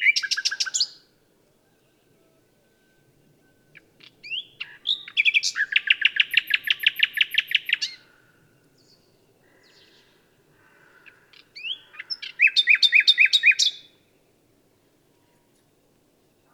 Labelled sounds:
Common Nightingale (Luscinia megarhynchos)
- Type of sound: song